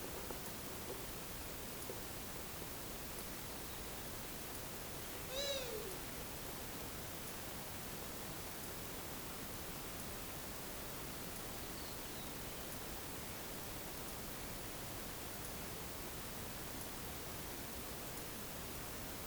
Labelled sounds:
Long-eared Owl (Asio otus)
- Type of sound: song